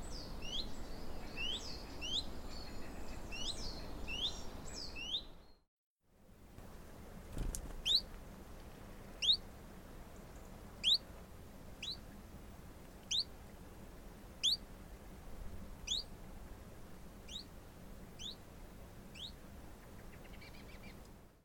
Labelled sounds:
Common Chiffchaff (Phylloscopus collybita)
- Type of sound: call